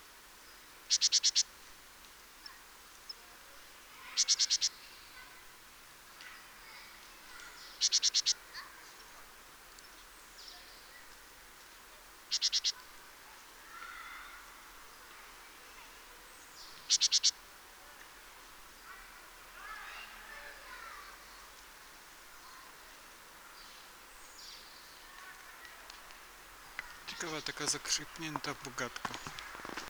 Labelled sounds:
Great Tit (Parus major)
- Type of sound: song